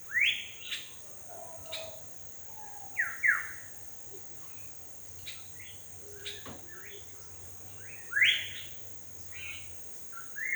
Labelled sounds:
Northern Variable Pitohui (Pitohui kirhocephalus)